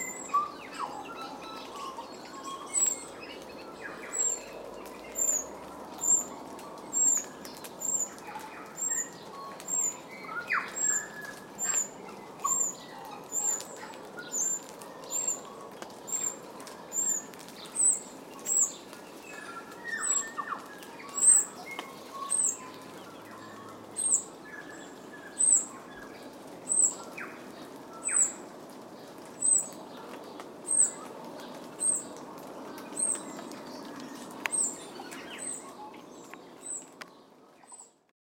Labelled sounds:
Tui (Prosthemadera novaeseelandiae)
- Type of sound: song